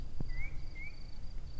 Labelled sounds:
Savile's Bustard (Lophotis savilei)
- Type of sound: call
- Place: Saint Louis, brousses de Todé, trois Marigots, Senegal
- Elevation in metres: 10
- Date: 2022-11-03 09:00